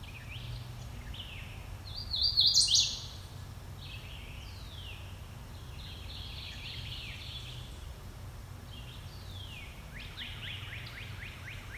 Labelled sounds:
Hooded Warbler (Setophaga citrina)
- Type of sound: song